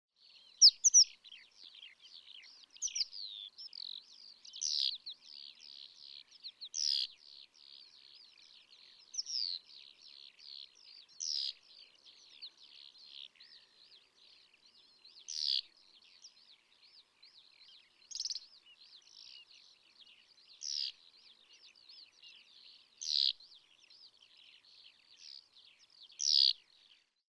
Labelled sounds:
Oriental Skylark (Alauda gulgula)
- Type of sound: call
- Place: Mountains near Chaka, Qinghai, China
- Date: 2019-07-09 12:00